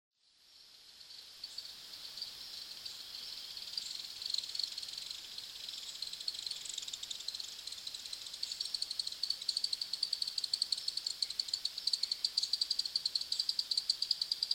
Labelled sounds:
Violet-capped Woodnymph (Thalurania glaucopis)
- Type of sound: song
- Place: Yacutinga Lodge, Andresito, Misiones, Argentina
- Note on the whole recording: Bird perched